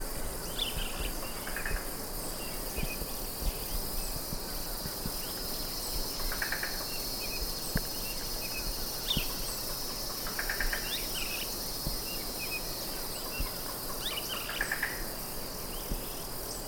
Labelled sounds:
Barred Forest Falcon (Micrastur ruficollis)
- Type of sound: duet
- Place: Tapiraí, São Paulo, Brazil
- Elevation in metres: 440
- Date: 2021-01-22 05:30